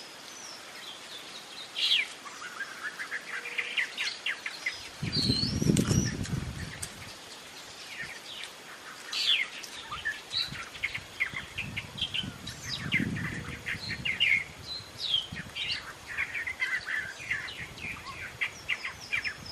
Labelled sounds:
Long-tailed Mockingbird (Mimus longicaudatus)